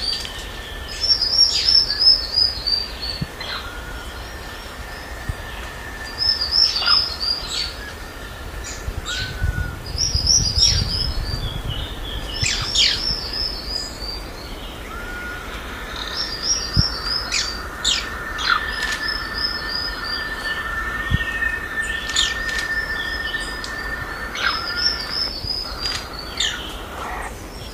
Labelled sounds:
White-bibbed Antbird (Myrmoderus loricatus)
- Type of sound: song